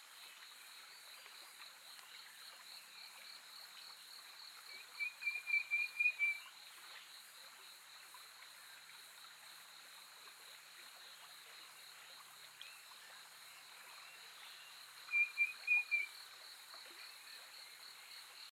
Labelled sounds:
Rufous-capped Babbler (Cyanoderma ruficeps)
- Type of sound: song